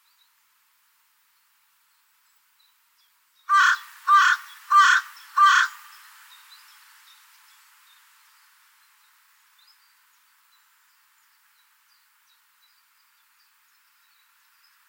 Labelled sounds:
Carrion Crow (Corvus corone)
- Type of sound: call
- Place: Bobingen / Schwettinger -in Bayern, Germany
- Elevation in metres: 516
- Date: 2019-09-22